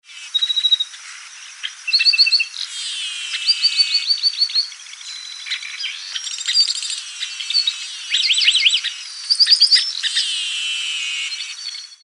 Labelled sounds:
Chestnut-capped Blackbird (Chrysomus ruficapillus)
- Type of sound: song
- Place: Gualeguaychu, Entre Rios, Argentina
- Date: 2000-12-03